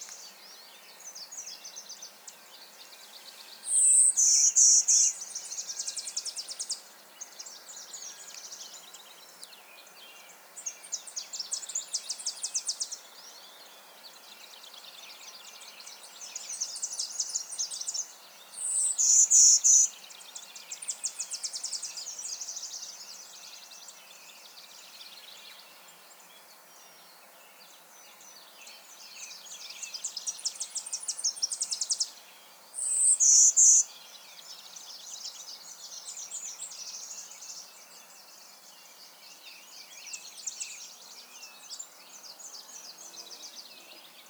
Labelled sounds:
Golden-winged Warbler (Vermivora chrysoptera)
- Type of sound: song